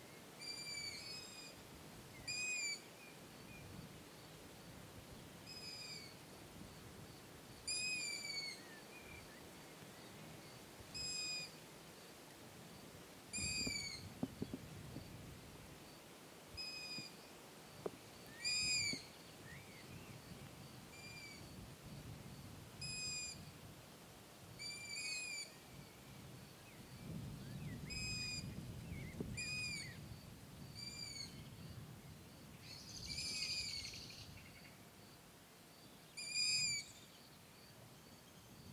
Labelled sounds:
Long-eared Owl (Asio otus)
- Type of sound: begging call